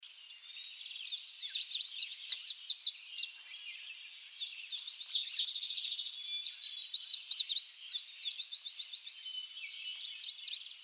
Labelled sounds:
Red-faced Warbler (Cardellina rubrifrons)
- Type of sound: call, dawn song
- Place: Twilight Campground, Pinaleno Mountains, Graham County, Arizona, United States
- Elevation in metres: 2300
- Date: 2016-05-20 05:05
- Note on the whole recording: probably the same bird as the bad prior recording, which had moved; many songs introduced with a chip; Individual No 1, 2nd recording